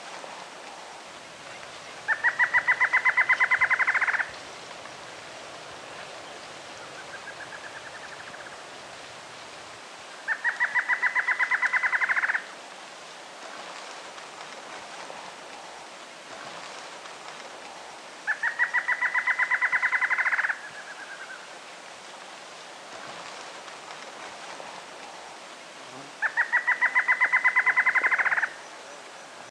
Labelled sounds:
Planalto Slaty Antshrike (Thamnophilus pelzelni)
- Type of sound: song